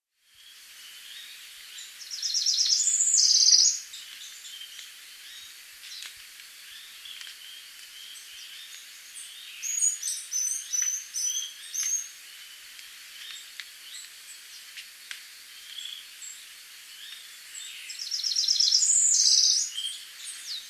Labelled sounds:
Tropical Parula (Setophaga pitiayumi)